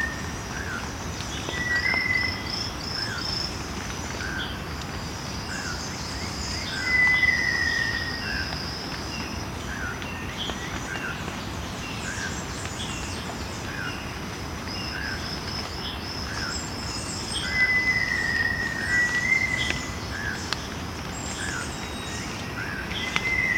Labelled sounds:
Little Tinamou (Crypturellus soui)
- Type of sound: duet